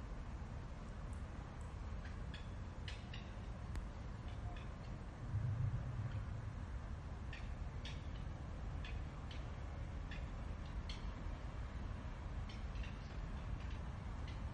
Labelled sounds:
Black-crowned Night Heron (Nycticorax nycticorax)
- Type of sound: drumming